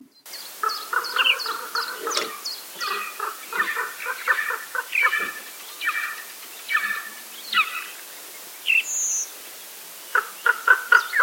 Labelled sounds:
Golden Eagle (Aquila chrysaetos)
- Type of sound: begging call, call
- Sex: female, male
- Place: Kvaløya, Tromsø, Troms, Norway
- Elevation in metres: 130
- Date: 2019-05-06 06:30
- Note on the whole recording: Recording ab. 35 minutes during feeding of female on nest, most vocalization probably the female begging for food and a short reply by the male at 2:58 All pauses are deleted and replaced by Fade out to show the individual call sequences. distance to birds ab. 350-400 meters. Zoom F4 and Telinga MK2 parabolic stereo mic on tripod. XC471104 is part of this recording